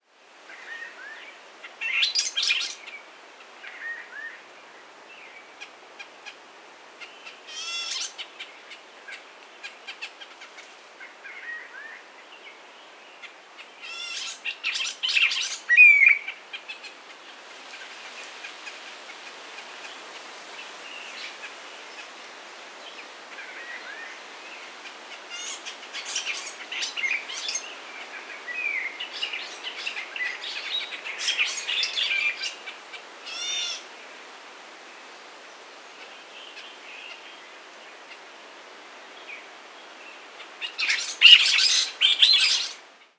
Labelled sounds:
Reunion Bulbul (Hypsipetes borbonicus)
- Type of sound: call
- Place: Forêt de Mare Longue, Saint-Philippe, Reunion Island, France
- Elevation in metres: 130
- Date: 2017-09-27 15:55